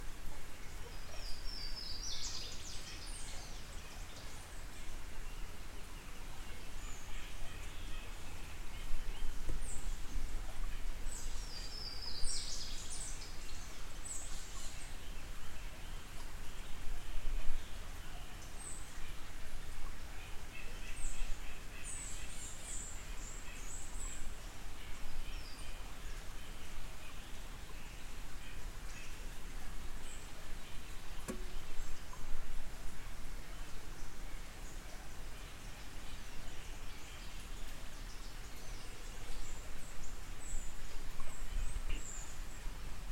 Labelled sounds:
Louisiana Waterthrush (Parkesia motacilla)
- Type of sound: song
- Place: Bloomery, Hampshire, West Virginia, United States
- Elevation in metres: 220
- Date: 2013-06-23 10:30
- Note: Hemlock streamside habitat